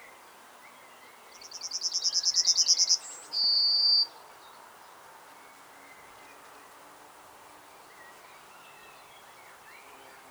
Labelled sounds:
Yellowhammer (Emberiza citrinella)
- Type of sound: song